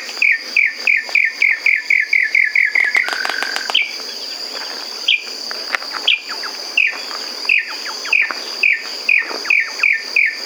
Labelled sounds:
White-winged Swamp Warbler (Bradypterus carpalis)
- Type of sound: song